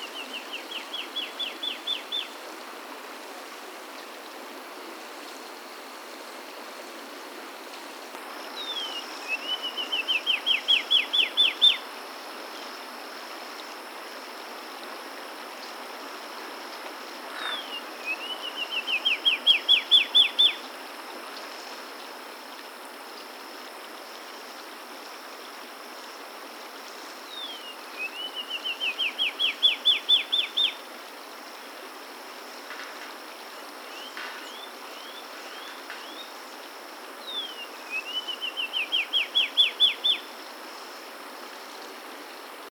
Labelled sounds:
Riverbank Warbler (Myiothlypis rivularis)
- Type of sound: song